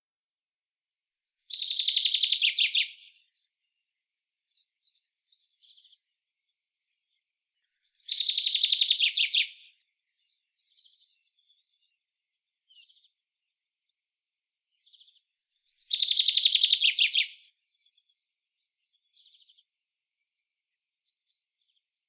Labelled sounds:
Common Chaffinch (Fringilla coelebs)
- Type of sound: song
- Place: Zimmermannstraße, Essen-Werden, Nordrhein-Westfalen, Germany
- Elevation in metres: 130
- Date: 2016-03-12 17:44